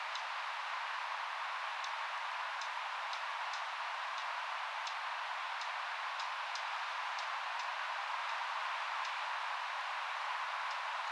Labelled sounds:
Dusky Warbler (Phylloscopus fuscatus)
- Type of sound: call
- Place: Baikal Ringing Station, Tankhoy, Irkutsk, Russian Federation
- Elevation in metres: 440
- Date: 2018-05-25 05:54